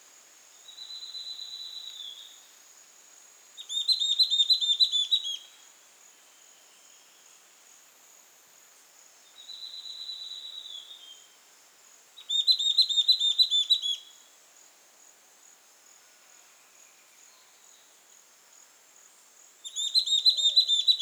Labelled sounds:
Ferruginous-backed Antbird (Myrmoderus ferrugineus)
- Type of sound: duet, song
- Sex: female, male
- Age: adult
- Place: Fredberg logging road, Sipaliwini, Suriname
- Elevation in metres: 90
- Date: 2023-04-07 08:42